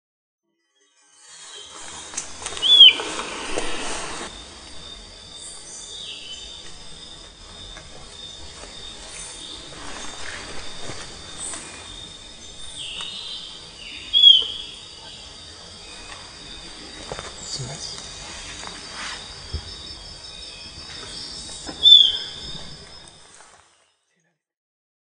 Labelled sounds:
Ochre-breasted Antpitta (Grallaricula flavirostris)
- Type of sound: call
- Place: PNN Tatamá - Cerro Montezuma, Colombia
- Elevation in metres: 1600
- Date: 2020-02-22 13:30